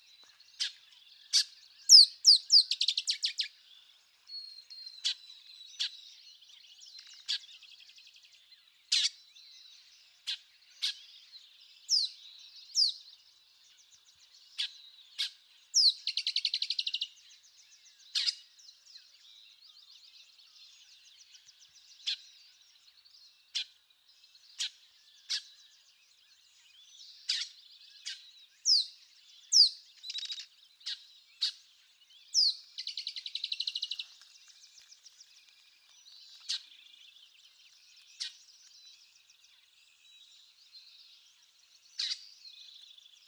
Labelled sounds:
White-throated Towhee (Melozone albicollis)
- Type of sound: dawn song, song
- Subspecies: albicollis
- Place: San Pablo Etla, Oaxaca, Mexico
- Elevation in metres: 1700
- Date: 2021-05-25 06:30